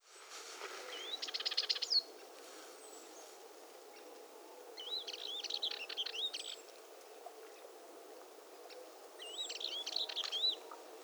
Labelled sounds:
Dartford Warbler (Curruca undata)
- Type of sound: song
- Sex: male
- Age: adult
- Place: Arrondissement du Blanc (near Mézières-en-Brenne), Indre, Centre-Val de Loire, France
- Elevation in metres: 110
- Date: 2023-11-26 10:56